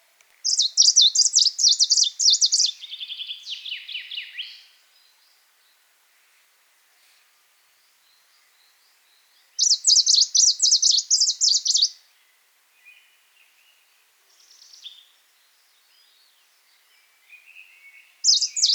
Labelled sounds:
Green Warbler (Phylloscopus nitidus)
- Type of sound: song
- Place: Stepantsminda, Mtskheta-Mtianeti, Georgia
- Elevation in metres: 1900
- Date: 2019-06-04 09:00